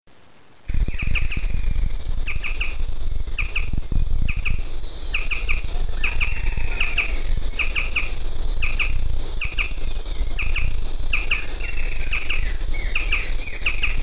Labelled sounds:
White-crowned Tapaculo (Scytalopus atratus)
- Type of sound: song
- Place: Afluente, San Martin, Peru
- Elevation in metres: 1450
- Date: 2005-03-23 6:15